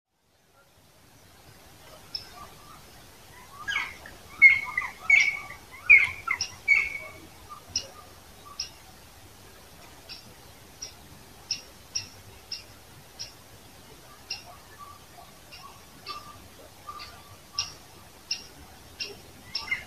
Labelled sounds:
Black Woodpecker (Dryocopus martius)
- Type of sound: call, flight call, song
- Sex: female, male
- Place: Borovata gora, Strelcha, Pazardzhik Province, Bulgaria
- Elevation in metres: 480
- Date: 2015-11-21 15:46
- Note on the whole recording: Rare song calls in the first 2 minutes